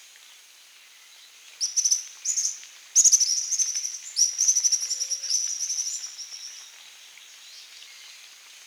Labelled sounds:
Tropical Kingbird (Tyrannus melancholicus)
- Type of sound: duet
- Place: Quebrada Madrigal, Cambao, Cundinamarca, Colombia
- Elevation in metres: 220
- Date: 2022-08-06 06:43
- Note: DCB 852-15h